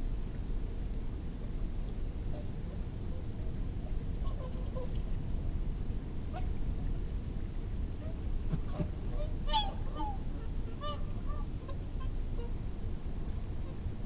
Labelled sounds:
Whooper Swan (Cygnus cygnus)